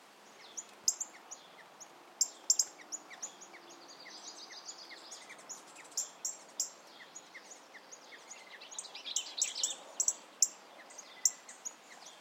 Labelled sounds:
Northern Cardinal (Cardinalis cardinalis)
- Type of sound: call
- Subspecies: superbus
- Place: Hassayampa River Preserve, Maricopa, Arizona, United States
- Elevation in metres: 600
- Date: 2013-04-07 11:25
- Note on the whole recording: Agitated calls from a male cardinal, calling from within a mesquite. The quiet, sweet, alternating high and low calls--given most often in the first 13 seconds or so--are from the same individual